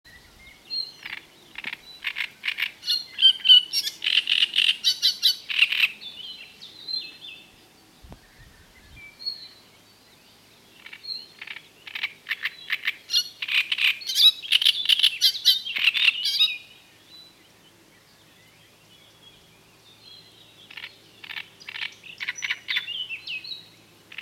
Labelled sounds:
Great Reed Warbler (Acrocephalus arundinaceus)
- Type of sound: song
- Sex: male
- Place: Nemanskiy rayon, Kaliningradskaya oblast', Russian Federation
- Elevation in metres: 10
- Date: 2016-06-27 10:30